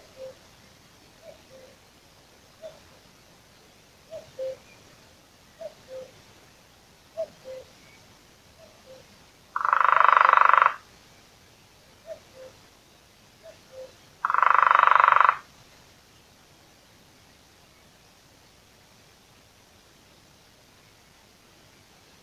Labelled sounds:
Lesser Spotted Woodpecker (Dryobates minor)
- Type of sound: drumming